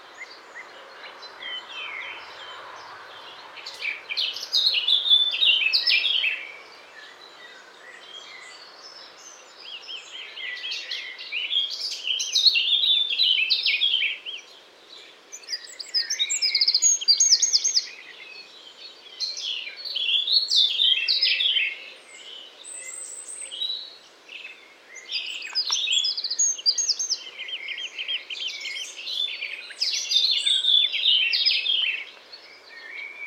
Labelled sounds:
Eurasian Blackcap (Sylvia atricapilla)
- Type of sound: song